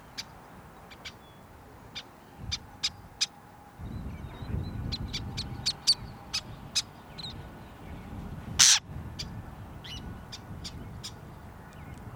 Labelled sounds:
Least Tern (Sternula antillarum)